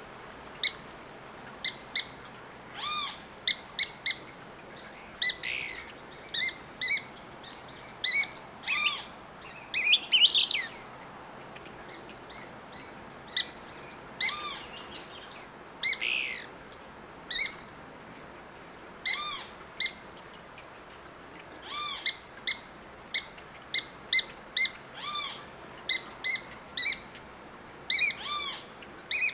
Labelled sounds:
Couch's Kingbird (Tyrannus couchii)
- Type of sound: call